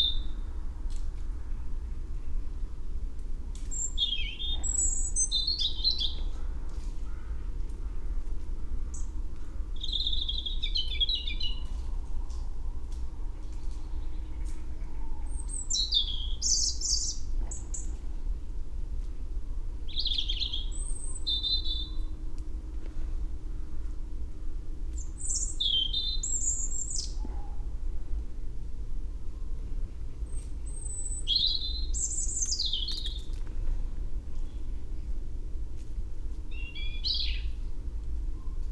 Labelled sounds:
European Robin (Erithacus rubecula)
- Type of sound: song